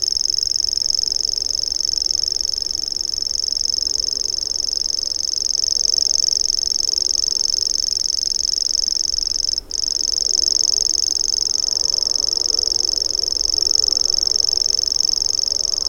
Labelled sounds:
Common Grasshopper Warbler (Locustella naevia)
- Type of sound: song